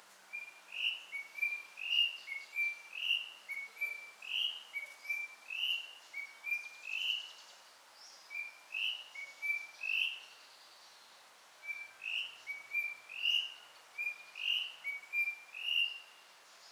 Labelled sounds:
Rüppell's Robin-Chat (Cossypha semirufa)
- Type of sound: imitation, song
- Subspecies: intercedens
- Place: Near Kabete Springs, Lower Kabete, Nairobi County, Kenya
- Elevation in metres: 1800
- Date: 2022-12-22 13:02